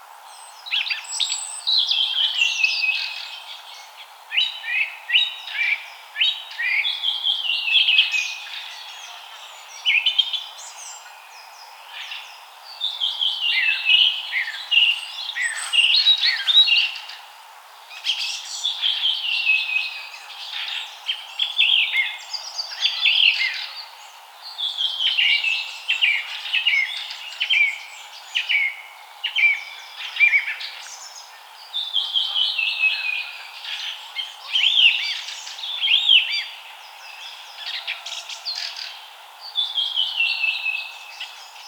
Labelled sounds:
Song Thrush (Turdus philomelos)
- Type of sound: song